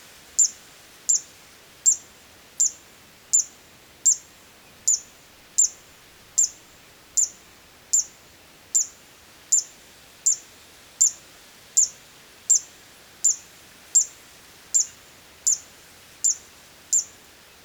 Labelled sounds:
Zitting Cisticola (Cisticola juncidis)
- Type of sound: flight call